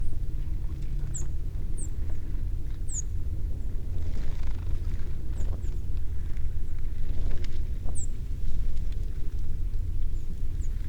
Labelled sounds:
Savannah Sparrow (Passerculus sandwichensis)
- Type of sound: alarm call, call
- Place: Oxford, Lafayette County, Mississippi, United States
- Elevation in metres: 90
- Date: 2014-12-31 07:30
- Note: High descending call at 1s, 2s, 3s, and 8s